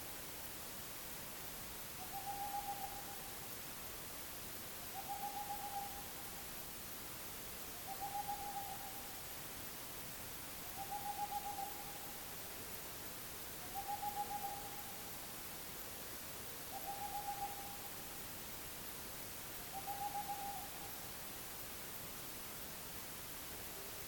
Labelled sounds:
Boreal Owl (Aegolius funereus)
- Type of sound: song